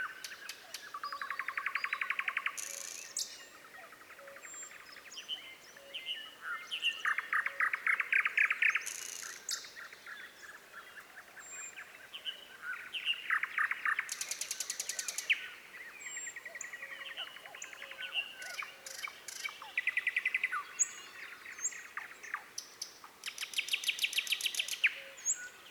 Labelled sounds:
Thrush Nightingale (Luscinia luscinia)
- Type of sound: song